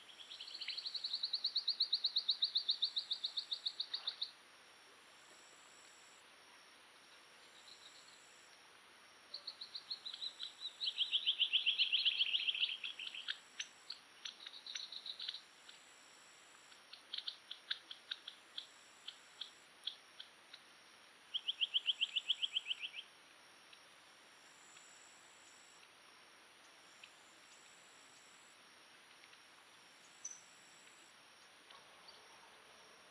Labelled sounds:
Western Rock Nuthatch (Sitta neumayer)